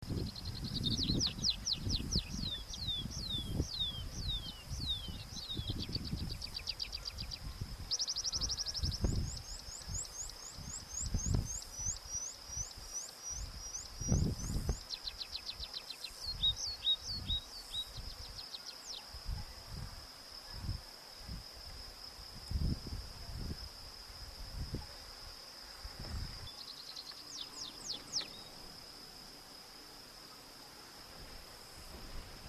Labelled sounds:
Tree Pipit (Anthus trivialis)
- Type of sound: song
- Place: Planalto da Mourela, Montalegre, Vila Real, Portugal
- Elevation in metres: 1300
- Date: 2019-06-16 17:02